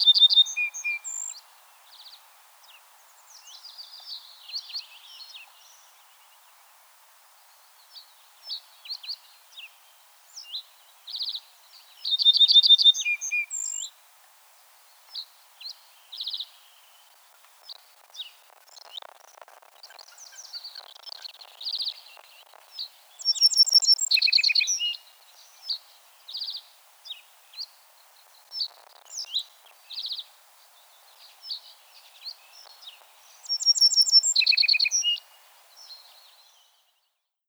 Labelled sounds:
Little Bunting (Emberiza pusilla)
- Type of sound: song